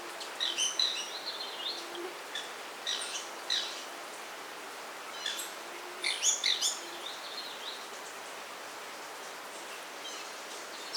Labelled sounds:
Crested Ant Tanager (Habia cristata)
- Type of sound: call